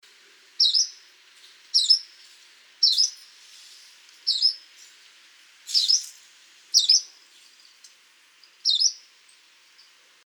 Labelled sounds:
Hume's Leaf Warbler (Phylloscopus humei)
- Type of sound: call
- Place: Blankenberge (jachthaven), West-Vlaanderen, Belgium
- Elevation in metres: 0
- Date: 2016-10-21